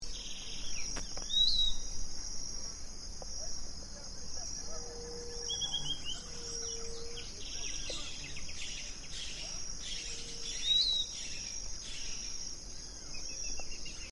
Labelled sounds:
Piratic Flycatcher (Legatus leucophaius)
- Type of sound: song
- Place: Reserva Ecológica de Guapi Açu (REGUA), RJ, Brazil
- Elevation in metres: 30
- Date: 2011-11-15 09:54
- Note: 1 1/2 repetitions of the main songtype. Recorded from footpaths around the large wetlands